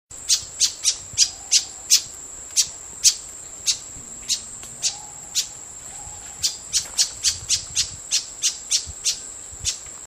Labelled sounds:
Collared Gnatwren (Microbates collaris)
- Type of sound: alarm call
- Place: Saint-Eugène, Petit Saut lake, French Guiana
- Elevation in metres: 50
- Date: 2004-10-31